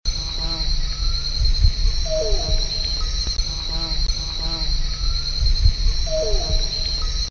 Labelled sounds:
Zigzag Heron (Zebrilus undulatus)
- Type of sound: song
- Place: Region of Mutum River, Barão de Melgaço, MT, Brazil
- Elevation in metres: 135
- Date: 2006-05-04